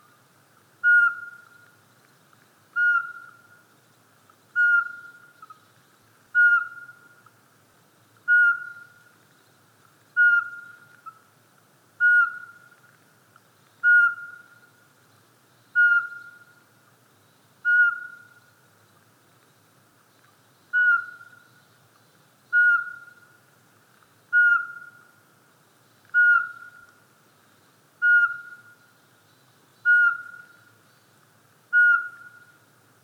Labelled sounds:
Eurasian Pygmy Owl (Glaucidium passerinum)
- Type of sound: song